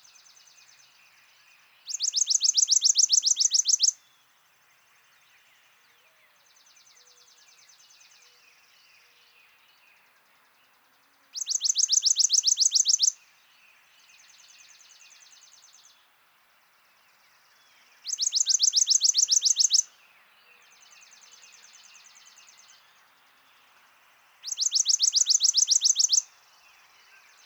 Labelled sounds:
Chipping Sparrow (Spizella passerina)
- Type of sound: song
- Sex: male
- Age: adult
- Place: Lake Arrowhead, Page County, Virginia, United States
- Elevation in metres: 340
- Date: 2024-03-28 08:13